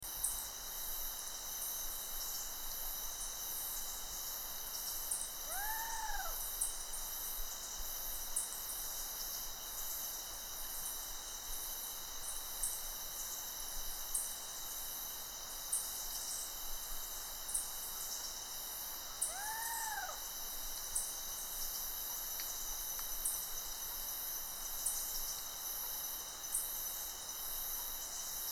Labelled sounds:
Tawny-browed Owl (Pulsatrix koeniswaldiana)
- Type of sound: call
- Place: Barra do Monte Alegre, Chapecó, Santa Catarina, Brazil
- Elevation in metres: 395
- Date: 2010-01-29
- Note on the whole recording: imature